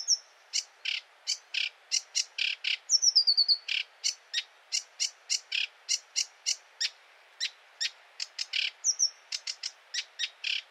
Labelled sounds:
Sedge Warbler (Acrocephalus schoenobaenus)
- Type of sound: song